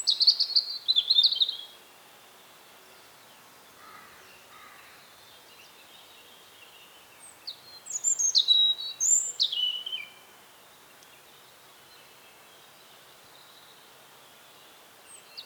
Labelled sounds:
European Robin (Erithacus rubecula)
- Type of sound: song